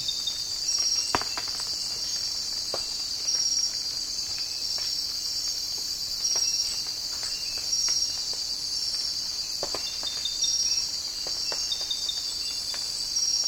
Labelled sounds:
Spectacled Owl (Pulsatrix perspicillata)